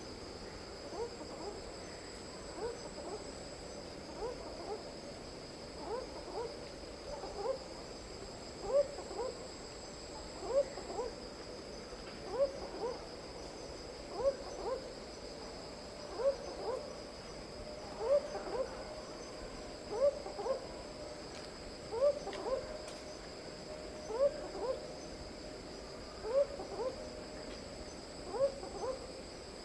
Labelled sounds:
Timor Boobook (Ninox fusca)
- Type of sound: call
- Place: camplong Timor, Indonesia
- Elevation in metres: 110
- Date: 2015-09-30 19:30
- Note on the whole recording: olympus ls 5